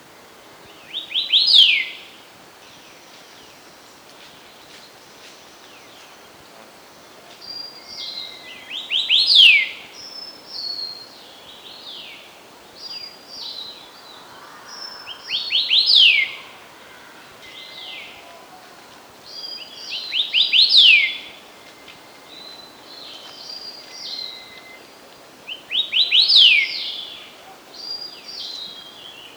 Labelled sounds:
White-eared Sibia (Heterophasia auricularis)
- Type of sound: song